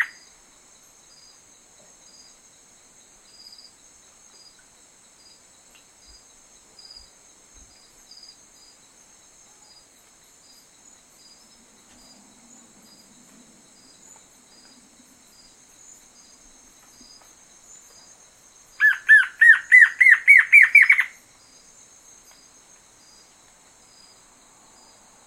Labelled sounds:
Blackish Antbird (Cercomacroides nigrescens)
- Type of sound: song